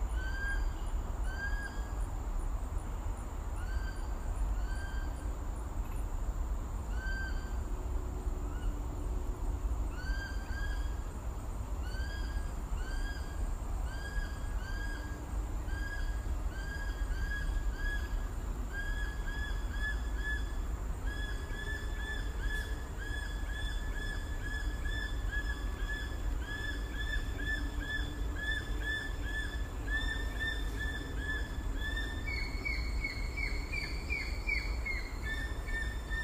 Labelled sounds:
Changeable Hawk-Eagle (Nisaetus cirrhatus)
- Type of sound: song